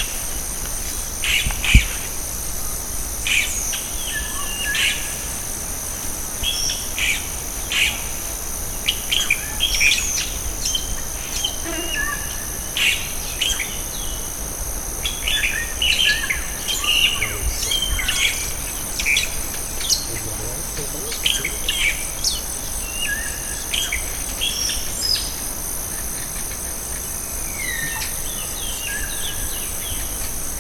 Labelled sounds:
White-eyed Starling (Aplonis brunneicapillus)